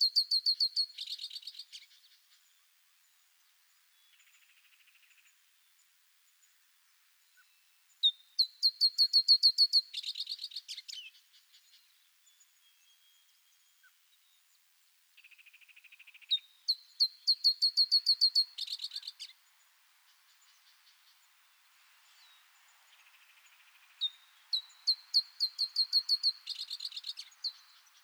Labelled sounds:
Abert's Towhee (Melozone aberti)
- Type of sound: song